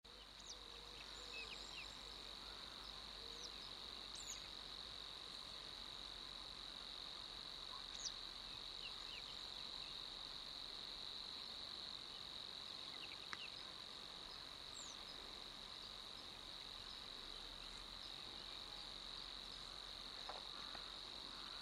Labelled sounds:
Savi's Warbler (Locustella luscinioides)
- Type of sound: song
- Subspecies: luscinioides
- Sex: male
- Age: adult
- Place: Toky, Pidvolochys'kyi district, Ternopil's'ka oblast, Ukraine
- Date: 2021-05-09 19:39